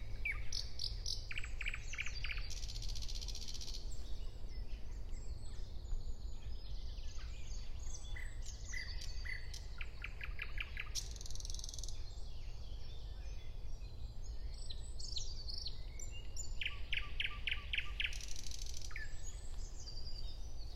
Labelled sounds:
Thrush Nightingale (Luscinia luscinia)
- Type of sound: song